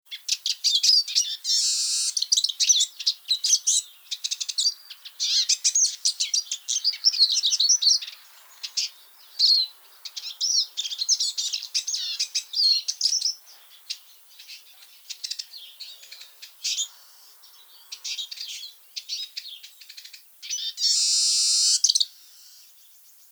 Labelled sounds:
Eurasian Siskin (Spinus spinus)
- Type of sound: song
- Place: Hofstetten (Leitenberg), Landsberg am Lech, Oberbayern, Bayern, Germany
- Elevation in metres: 700
- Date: 2019-01-19 11:18
- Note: typical single song in the foreground. Since 10 days a group of Siskins (about 30) are present at the edge of the village in a little field wood and the garden across, where birds are feeded. A lot of snow has fallen. When the weather is bright, they are singing a lot